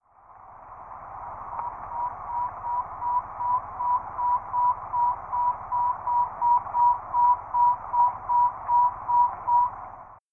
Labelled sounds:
Spotted Bamboowren (Psilorhamphus guttatus)
- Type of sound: song
- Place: Salseiro, Vidal Ramos, Santa Catarina, Brazil
- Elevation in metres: 450
- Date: 2011-03-13